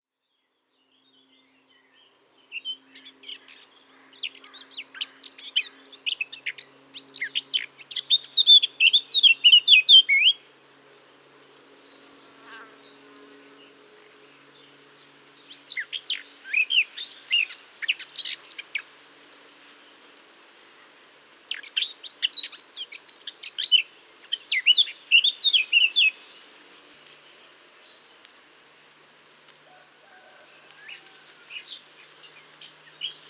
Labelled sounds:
Eurasian Blackcap (Sylvia atricapilla)
- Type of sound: song
- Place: Avesa, Verona, Veneto, Italy
- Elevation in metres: 100
- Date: 2015-04-19 09:00